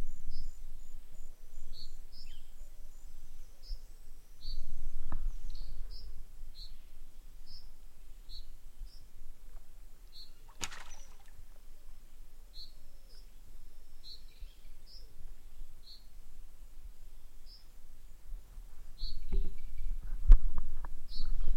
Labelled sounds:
White-winged Swallow (Tachycineta albiventer)
- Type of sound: call
- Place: Honey Pond, Karanambu Ranch, Guyana
- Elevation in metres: 100
- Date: 2010-03-19 17:44